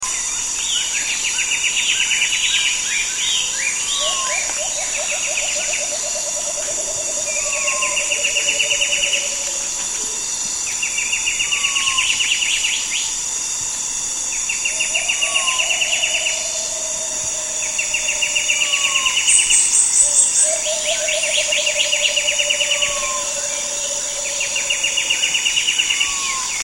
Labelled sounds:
Rufous-fronted Tailorbird (Orthotomus frontalis)
- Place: PICOP, Bislig, Mindanao, Philippines
- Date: 2009-05-06 07:00